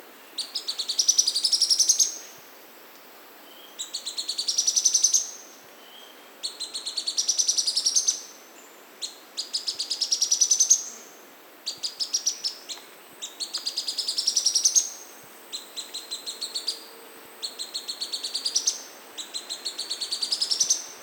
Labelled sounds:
Plain Xenops (Xenops minutus)
- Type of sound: call, song
- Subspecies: ridgwayi
- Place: Achiote, Colón, Panama
- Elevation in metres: 10
- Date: 2019-02-13 10:30
- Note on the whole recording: same ind. as XC456624